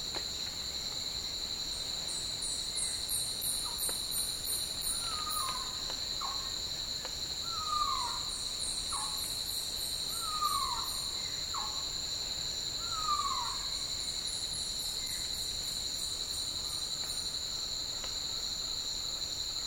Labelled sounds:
Pavonine Quetzal (Pharomachrus pavoninus)